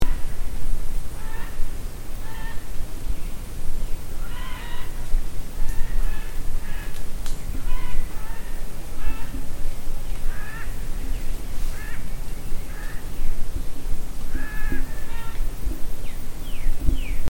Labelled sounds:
Military Macaw (Ara militaris)
- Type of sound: song
- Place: Sabanalarga, Antioquia, Colombia
- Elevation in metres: 1000
- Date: 2017-06-14 17:00
- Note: A flock about 9 individuals flying over the canopy of premontane forest. There were permanently moving from different forested slopes during the day. Recoding distance was 50 meters or more. The cut was amplified 4 db